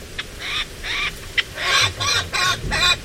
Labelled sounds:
Sakalava Rail (Zapornia olivieri)
- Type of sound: call
- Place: Lake Kinkony, Mitsinjo, Mahajanga, Madagascar
- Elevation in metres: 10
- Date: 2017-11-16 12:30